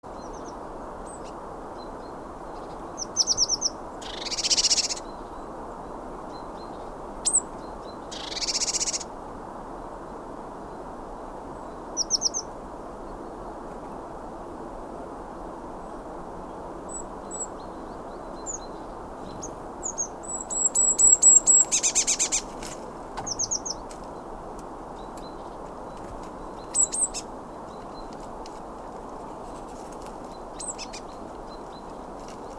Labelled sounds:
Eurasian Blue Tit (Cyanistes caeruleus)
- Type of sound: call
- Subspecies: orientalis
- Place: Cheboksary, gorod Cheboksary, Республика Чувашская - Чувашия, Russian Federation
- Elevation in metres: 190
- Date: 2015-03-27 11:00